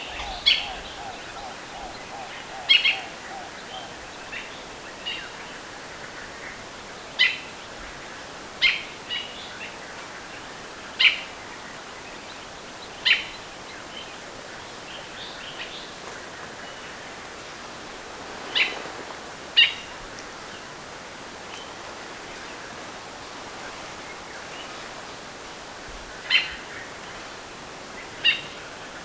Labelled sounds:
Yellow-streaked Greenbul (Phyllastrephus flavostriatus)
- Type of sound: call
- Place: Suni camp, Chita Forest, southern Udzungwa Scarp, Tanzania
- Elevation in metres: 1630
- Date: 2019-07-08 10:47